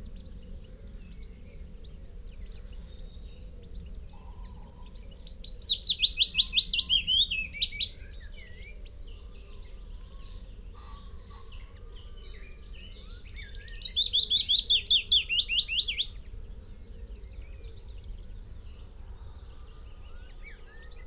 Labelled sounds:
Willow Warbler (Phylloscopus trochilus)
- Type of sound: song